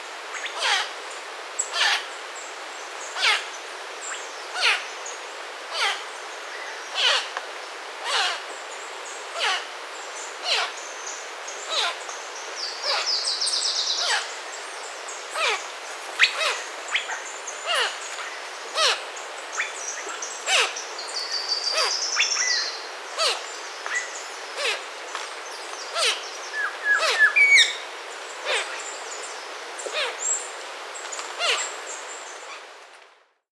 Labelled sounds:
Russet-backed Oropendola (Psarocolius angustifrons)
- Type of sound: call
- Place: Cabanas San Isidro, Cosanga Valley, Ecuador
- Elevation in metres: 2000
- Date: 2017-09-17 16:00